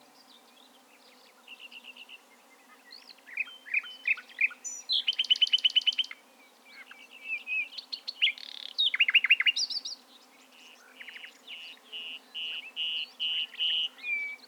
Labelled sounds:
Common Nightingale (Luscinia megarhynchos)
- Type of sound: song